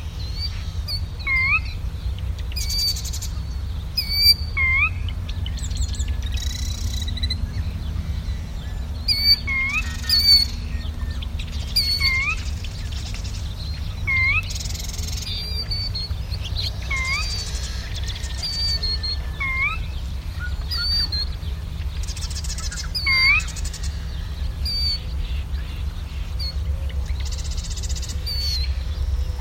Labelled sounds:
Sora (Porzana carolina)
- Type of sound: call